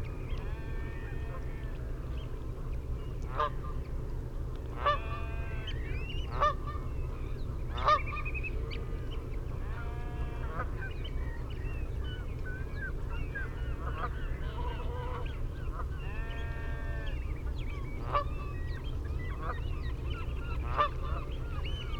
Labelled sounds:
Canada Goose (Branta canadensis)
- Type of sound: call